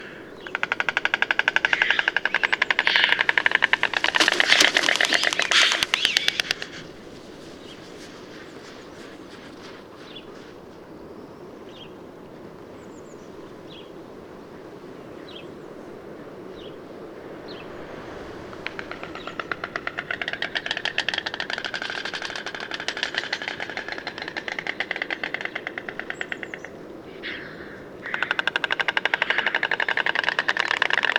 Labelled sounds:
White Stork (Ciconia ciconia)
- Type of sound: call
- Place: East Monroy, Extremadura, Spain
- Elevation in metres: 420
- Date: 2013-04-02 16:35